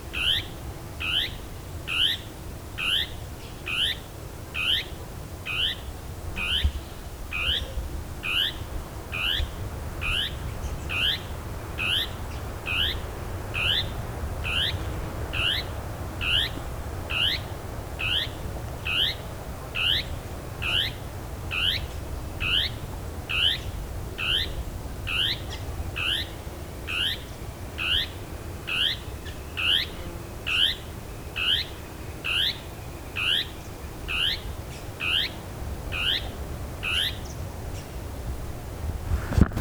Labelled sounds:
Dusky Tapaculo (Scytalopus fuscus)
- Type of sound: song